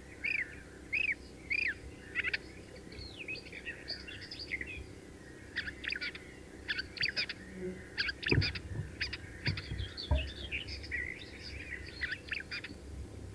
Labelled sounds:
Marsh Warbler (Acrocephalus palustris)
- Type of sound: song